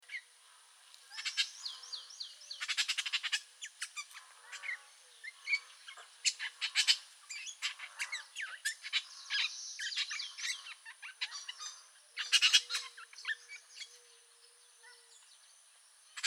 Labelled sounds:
Bullock's Oriole (Icterus bullockii)
- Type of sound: subsong
- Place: San Bernardino National Wildlife Refuge, Cochise County, Arizona, United States
- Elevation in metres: 1100
- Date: 2022-08-22 11:57